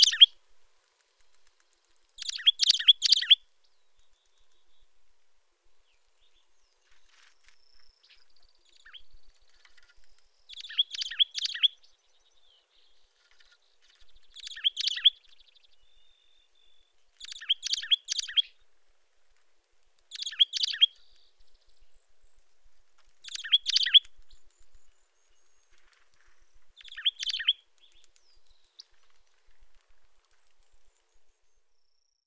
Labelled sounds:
Juniper Titmouse (Baeolophus ridgwayi)
- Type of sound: song